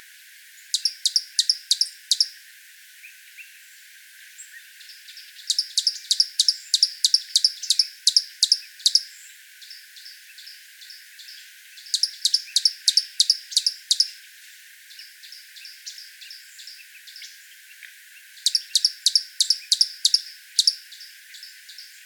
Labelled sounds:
White-eared Hummingbird (Basilinna leucotis)
- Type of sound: song
- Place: Barranca Rancho Liebre, Sinaloa, Mexico
- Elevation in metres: 3000
- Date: 2005-03-21 14:00
- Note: Male countersinging with another in the distance